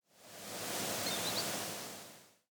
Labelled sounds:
Green Sandpiper (Tringa ochropus)
- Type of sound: nocturnal flight call
- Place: Cordes-sur-Ciel, Tarn, Occitanie, France
- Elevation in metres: 280
- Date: 2022-07-31 05:30
- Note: High-pass filtered. hd-p2 + 30cm parabola + clippy em272